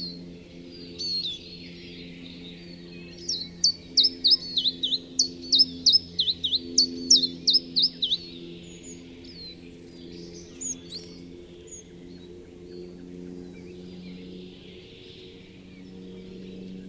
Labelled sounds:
Common Chiffchaff (Phylloscopus collybita)
- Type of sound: song